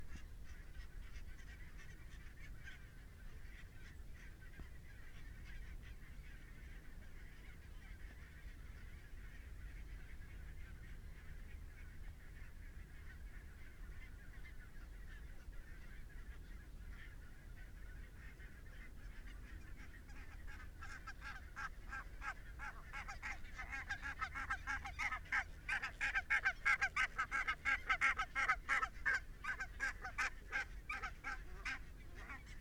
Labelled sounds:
Barnacle Goose (Branta leucopsis)
- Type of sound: call, flight call
- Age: adult
- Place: Ruthwell, Dumfries and Galloway, Scotland, United Kingdom
- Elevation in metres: 10
- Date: 2022-02-02 09:42